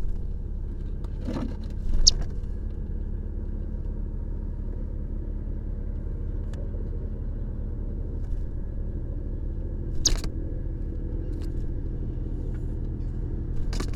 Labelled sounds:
Mangrove Warbler (Setophaga petechia)
- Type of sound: call